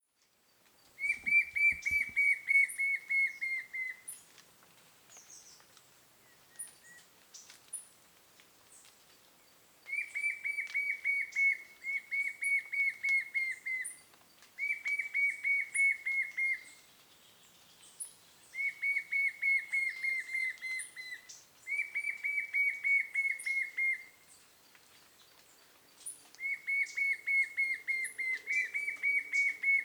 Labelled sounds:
White-shouldered Fire-eye (Pyriglena leucoptera)
- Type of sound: alarm call, call, duet
- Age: adult
- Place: Ubatuba, SP. Sertão das Cotias, Brazil
- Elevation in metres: 20
- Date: 2020-06-24 09:19
- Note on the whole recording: Grupo com três ou quatro indivíduos de Pyriglena leucoptera forrageando em sub-bosque escuro em borda de mata secundária. Seguiam formigas-correição e vocalizavam de forma insistente. Acredito que as duas principais vocalizações sejam de um casal em dueto, e a outra terceira voz que surge mais aguda aos 1:07 seja algum juvenil ou mesmo ave vizinha. Aqui apelidarei o provável casal de "Casal A" e o terceiro indivíduo de "Ave C". Há uma quarta ave que vocaliza apenas os chamados bem ao fundo, distante na gravação. Acredito que seja uma ave em território vizinho. Alguns chamados diferentes são ouvidos ao longo da gravação : 0:32 : Um assovio agudo e curto emitido pelo "Casal A"; 4:05 : Vocalização rápida estilo "Rattle call" (possivelmente interação entre os indivíduos); 4:16 : Assovios finos e fracos, possivelmente emitido pela "Ave C"; 4:56-5:24 : Uma série de vocalizações rápidas e "Fast Trills Calls", talvez uma interação agonística entre o "Casal A" e a "Ave C" ou um momento de cortejo do macho para a fêmea do "Casal A". Notas de clima e habitat : Borda de Floresta Atlântica Litorânea secundária, na transição entre Floresta Ombrófila Densa de Encosta com Floresta Paludosa (Caxetal). Dia ensolarado, baixas temperaturas e sem chuvas